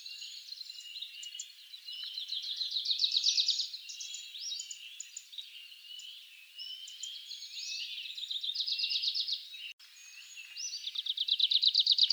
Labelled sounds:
Grace's Warbler (Setophaga graciae)